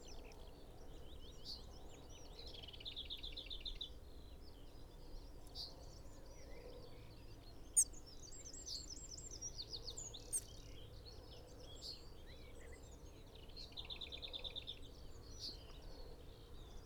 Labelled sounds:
Lesser Whitethroat (Curruca curruca)
- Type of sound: song
- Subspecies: curruca
- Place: Ryedale District (near Helperthorpe), North Yorkshire, England, United Kingdom
- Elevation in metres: 110
- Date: 2022-04-25 06:56